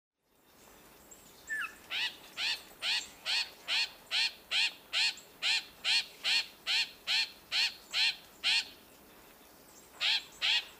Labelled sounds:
Audubon's Oriole (Icterus graduacauda)
- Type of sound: call
- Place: Salineno, Starr Co., TX, United States
- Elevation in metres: 60
- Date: 2016-12-23 11:34
- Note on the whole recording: pair approaching and feeding at bird feeders with cut oranges, most calling from one bird a lot of high-pitched calling at 4:10